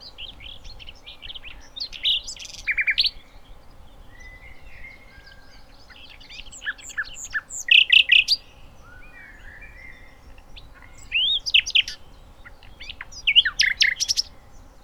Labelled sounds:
Common Nightingale (Luscinia megarhynchos)
- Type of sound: song
- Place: Arrondissement de Châtellerault (near Berthegon), Vienne, Nouvelle-Aquitaine, France
- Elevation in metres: 80
- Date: 2023-04-28 15:30